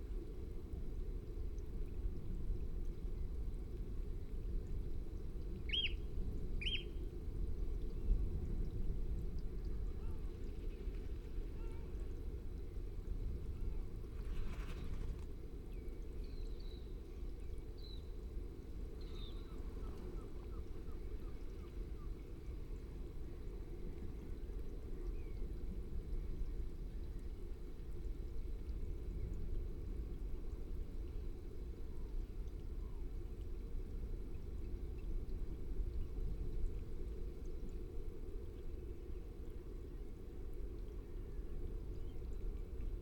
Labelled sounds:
Eurasian Oystercatcher (Haematopus ostralegus)
- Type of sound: call